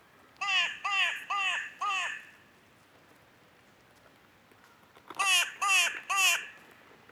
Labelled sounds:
Hooded Crow (Corvus cornix)
- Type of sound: call
- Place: Berlin-Kreuzberg, Mariannenplatz, Germany
- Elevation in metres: 40
- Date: 2023-09-29 15:21